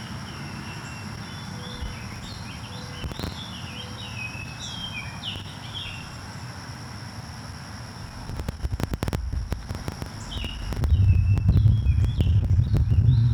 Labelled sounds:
Baltimore Oriole (Icterus galbula)